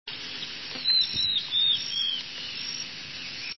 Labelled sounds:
Black-faced Antbird (Myrmoborus myotherinus)
- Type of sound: song
- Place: Jau National Park, Amazonas State, Brazil
- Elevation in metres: 46